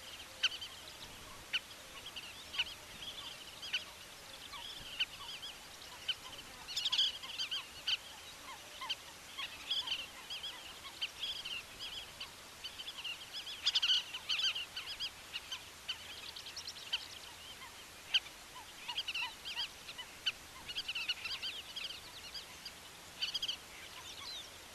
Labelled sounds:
Collared Pratincole (Glareola pratincola)